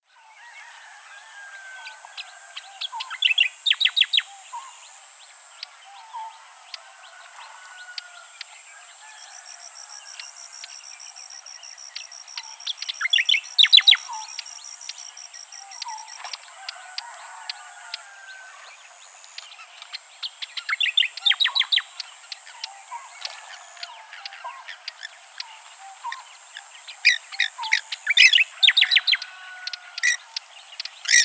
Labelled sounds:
Striated Grassbird (Megalurus palustris)
- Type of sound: song
- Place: Wat Prathatsriviengkham, Nong Bong Khai NHA (Chiang Saen Lake), Thailand
- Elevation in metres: 380
- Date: 2014-02-27 17:30